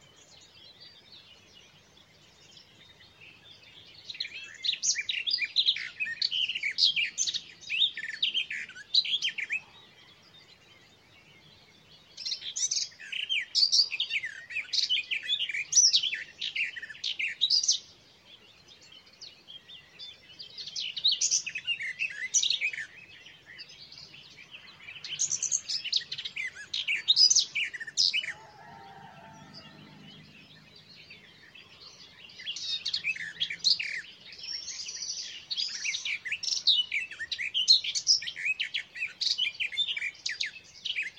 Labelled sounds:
Garden Warbler (Sylvia borin)
- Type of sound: song